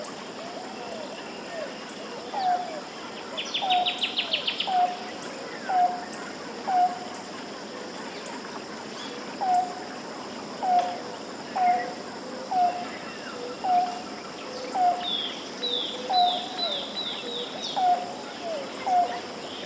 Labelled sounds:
Pearly-breasted Cuckoo (Coccyzus euleri)
- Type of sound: song
- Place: Majagual, Esmeraldas, Ecuador
- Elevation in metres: 0
- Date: 2013-06-04 07:00
- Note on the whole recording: Edge of mangrove. It came in to playback of XC72107 but I only got a brief glimpse of it when it was less than 50 m away and flew away in response to playback of its own call. May seem way out-of-range but there are actually a few other records in western Ecuador. One was seen in late march a few years ago a bit north of this site and a juvenile male has been collected a bit south of this site. So a singing bird that responds to playback in june seems to fit in quite well. Are they maybe breeding in northwest Ecuador??? It is very similar to Yellow-billed Cuckoo but a singing bird, heard for over an hour, in early june would seem very unlikely